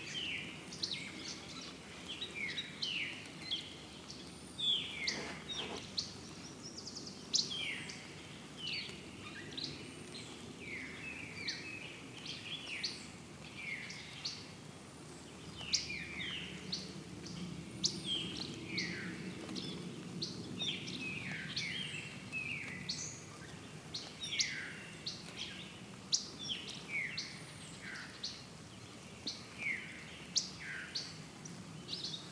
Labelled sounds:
Veery (Catharus fuscescens)
- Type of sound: alarm call